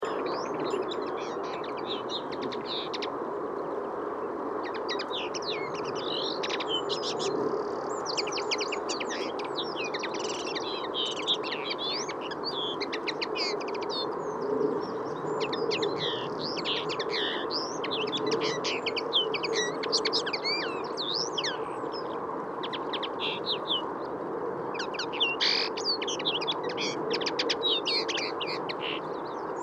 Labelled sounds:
Common Linnet (Linaria cannabina)
- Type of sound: song
- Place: London Borough of Havering (near Rainham), Greater London, England, United Kingdom
- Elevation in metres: 10
- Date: 2016-04-17 08:00